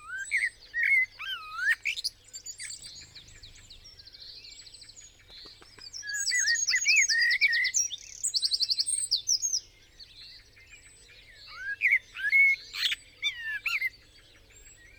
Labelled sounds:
Common Blackbird (Turdus merula)